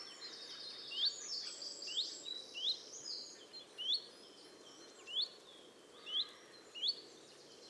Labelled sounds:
Common Chiffchaff (Phylloscopus collybita)
- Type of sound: call
- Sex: male
- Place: Flines-lès-Mortagne, Nord, Hauts-de-France, France
- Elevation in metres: 30
- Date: 2021-04-08 13:24